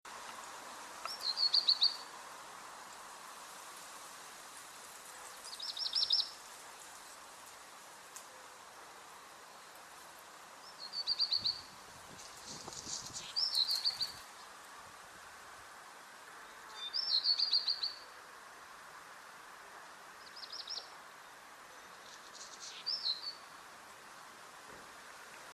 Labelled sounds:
Black Redstart (Phoenicurus ochruros)
- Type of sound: song
- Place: Heiligenberg (Heidelberg), Karlsruhe, Baden-Württemberg, Germany
- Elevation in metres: 440
- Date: 2019-07-08 09:25